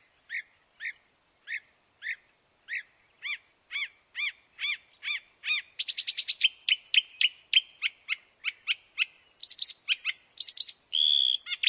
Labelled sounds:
Marsh Warbler (Acrocephalus palustris)